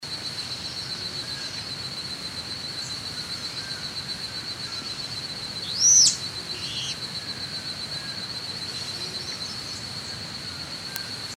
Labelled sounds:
Brown-capped Vireo (Vireo leucophrys)
- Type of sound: call
- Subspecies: josephae
- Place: Azuay: upper Yunguilla Valley, Ecuador
- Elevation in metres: 1700
- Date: 1998-11-23